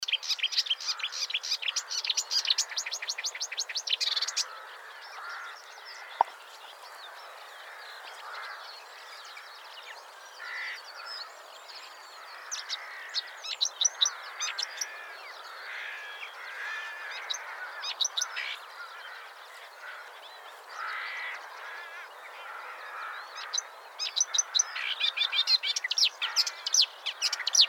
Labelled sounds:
Marsh Warbler (Acrocephalus palustris)
- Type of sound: song
- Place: Kelling Water Meadows, Norfolk, England, United Kingdom
- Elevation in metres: 0
- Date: 2021-06-13 04:46